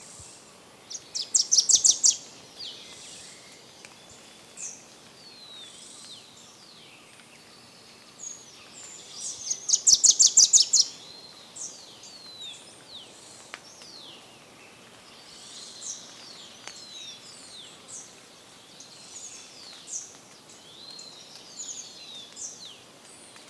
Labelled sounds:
Wilson's Warbler (Cardellina pusilla)
- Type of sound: song
- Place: Ocosingo road, Chiapas, Mexico
- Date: 2003-04-13 08:15
- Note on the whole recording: ID certainty 100%. (Archiv. tape 166 side B track 2 seq. B)